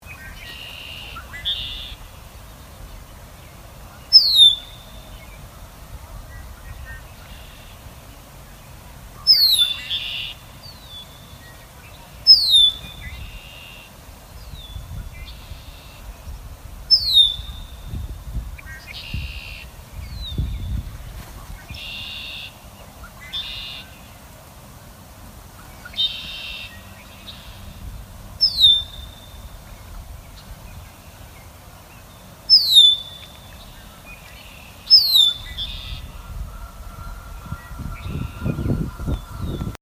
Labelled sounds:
Red-winged Blackbird (Agelaius phoeniceus)
- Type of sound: call, song
- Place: Huntley Meadows Park, Fairfax County, Virginia, United States
- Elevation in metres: 10
- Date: 2017-04-05 17:00